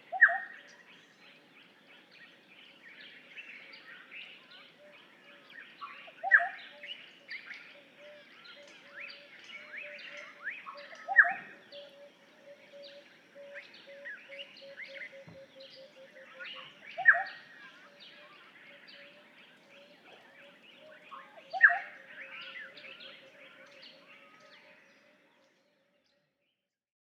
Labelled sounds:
Black-headed Oriole (Oriolus larvatus)
- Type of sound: song